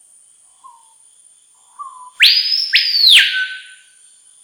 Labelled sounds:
Screaming Piha (Lipaugus vociferans)
- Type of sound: song
- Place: Napo Wildlife Center, Orellana, Ecuador
- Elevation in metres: 300
- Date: 2011-06-16 8:00
- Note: Natural vocalization. Single song